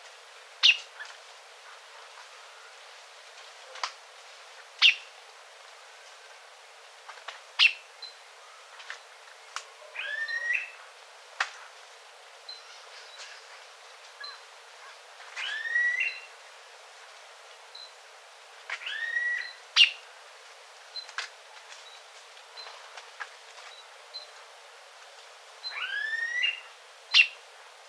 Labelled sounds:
White-shouldered Fire-eye (Pyriglena leucoptera)
- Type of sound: call
- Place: Boa Nova, BA - dry forest, Brazil
- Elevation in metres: 650
- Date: 2004-09-17 00:00